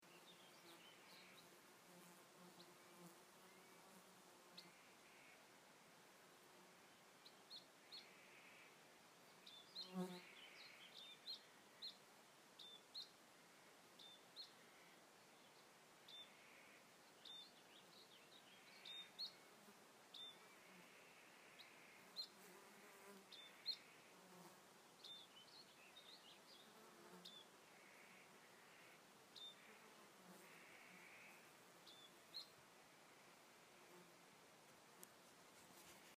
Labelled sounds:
American Dusky Flycatcher (Empidonax oberholseri)
- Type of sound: call
- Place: Columbine Campground vicinity, Nye County, Nevada, United States
- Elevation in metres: 2600
- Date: 2015-07-06 10:30